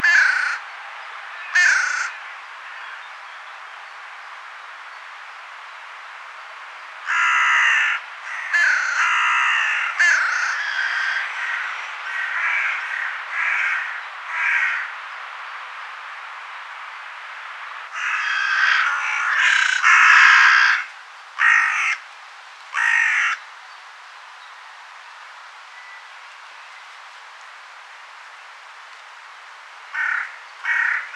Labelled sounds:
Carrion Crow (Corvus corone)
- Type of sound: call
- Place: Frankfurt am Main, Eschersheim, Germany
- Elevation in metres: 120
- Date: 2023-06-19 13:59